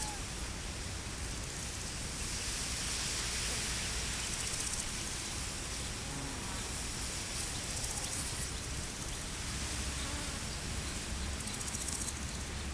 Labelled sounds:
Chrysochraon dispar
- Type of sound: calling song